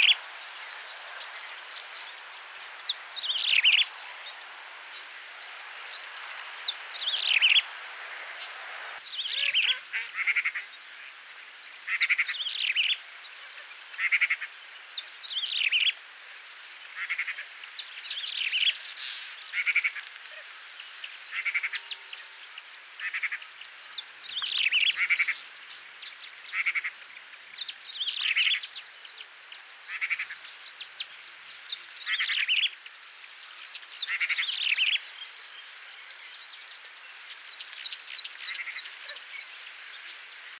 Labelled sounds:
Levaillant's Cisticola (Cisticola tinniens)
- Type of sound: song